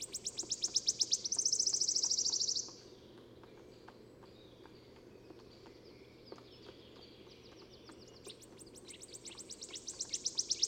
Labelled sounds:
Wood Warbler (Phylloscopus sibilatrix)
- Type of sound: song